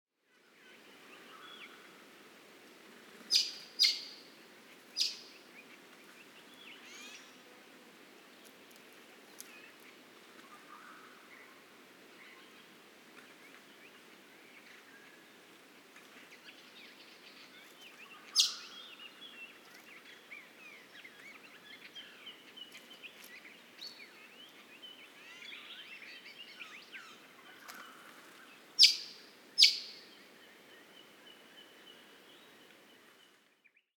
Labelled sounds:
White-plumed Honeyeater (Ptilotula penicillata)
- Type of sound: call
- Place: The Pilliga, New South Wales, Australia
- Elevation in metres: 320
- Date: 2020-06-28 10:00